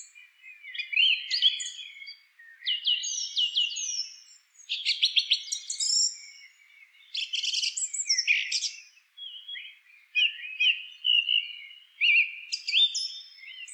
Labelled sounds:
Song Thrush (Turdus philomelos)
- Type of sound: song